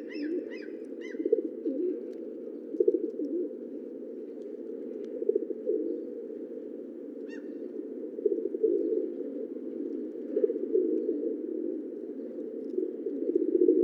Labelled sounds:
Rock Dove (Columba livia)
- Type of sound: song